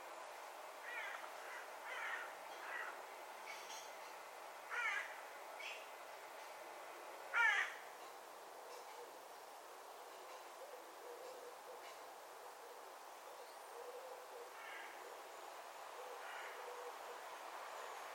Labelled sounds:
Rook (Corvus frugilegus)
- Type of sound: call, flight call
- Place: HORLEY, Surrey, England, United Kingdom
- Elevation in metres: 60
- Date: 2013-08-04 06:00
- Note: MONO